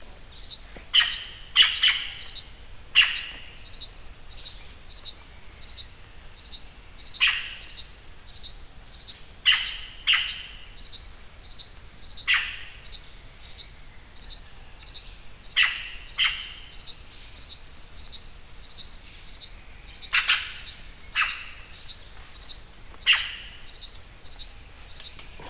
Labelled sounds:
Red-rumped Cacique (Cacicus haemorrhous)
- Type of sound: call
- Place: km 88 area, Bolivar, Venezuela
- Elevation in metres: 100
- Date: 2002-07-25 09:00
- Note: ID certainty 100%. (Archiv. tape 152 side B track 26 seq. A)